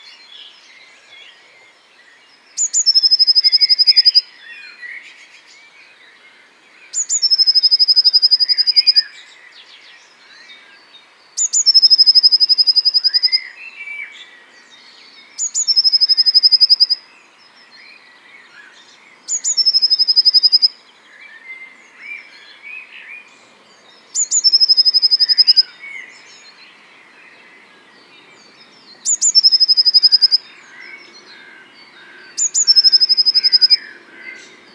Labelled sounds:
Eurasian Blue Tit (Cyanistes caeruleus)
- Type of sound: song